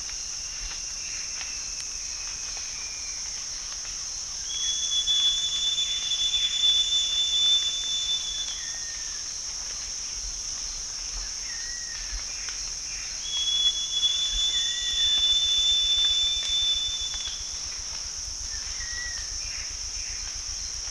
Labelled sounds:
Great Black Hawk (Buteogallus urubitinga)
- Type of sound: call